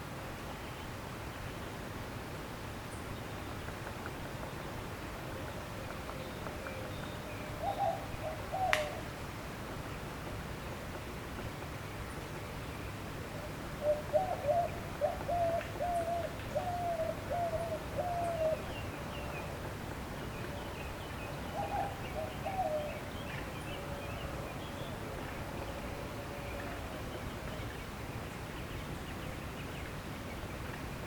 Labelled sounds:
White-winged Dove (Zenaida asiatica)
- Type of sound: song